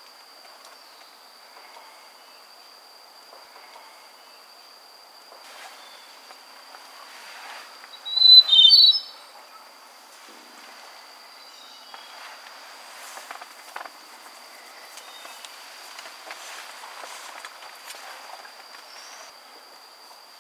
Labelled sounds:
White-tailed Robin (Myiomela leucura)
- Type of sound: song